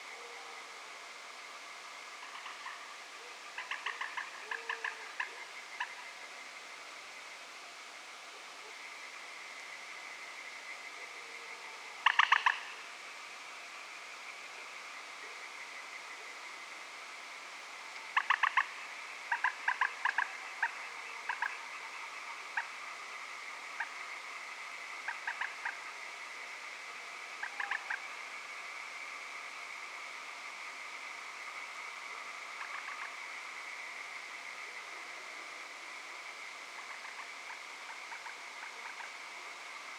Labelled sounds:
Common Moorhen (Gallinula chloropus)
- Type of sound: nocturnal flight call
- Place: Augan, Morbihan, Bretagne, France
- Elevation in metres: 90
- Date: 2020-04-12 01:30